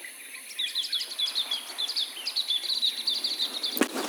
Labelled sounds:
White-chinned Prinia (Schistolais leucopogon)
- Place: Rubanda (near Luhizha), Rubanda, Mkoa wa Magharibi, Uganda
- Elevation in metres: 2300
- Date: 2023-05-04 08:00